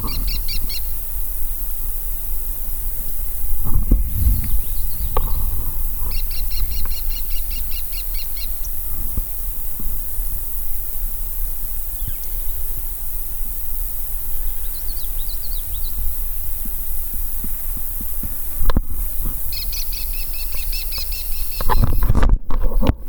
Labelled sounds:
American Kestrel (Falco sparverius)